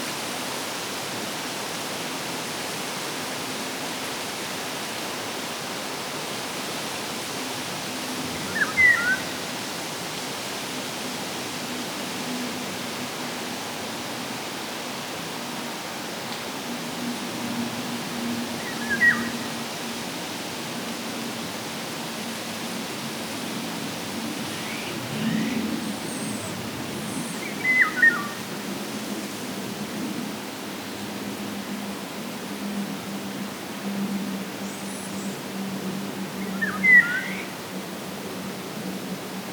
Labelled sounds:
Eurasian Golden Oriole (Oriolus oriolus)
- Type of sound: song